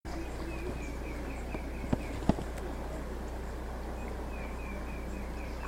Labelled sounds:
Mountain Mouse-warbler (Origma robusta)
- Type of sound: call
- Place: Kumul Lodge trail, Papua New Guinea
- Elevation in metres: 2800
- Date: 2010-07-22 15:30